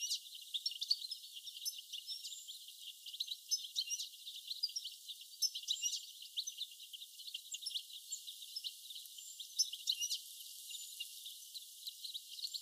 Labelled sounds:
European Goldfinch (Carduelis carduelis)